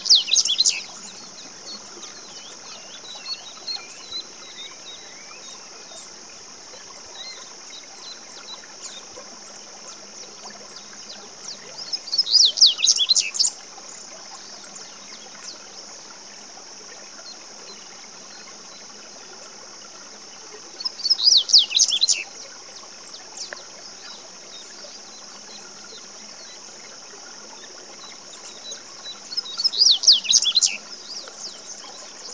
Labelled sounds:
Double-collared Seedeater (Sporophila caerulescens)
- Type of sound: song